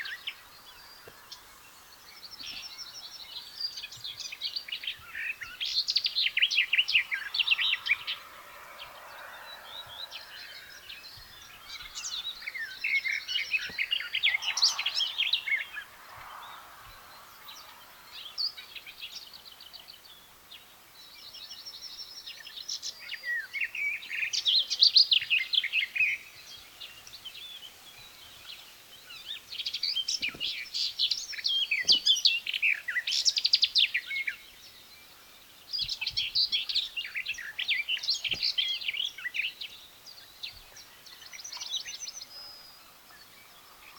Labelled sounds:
Garden Warbler (Sylvia borin)
- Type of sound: song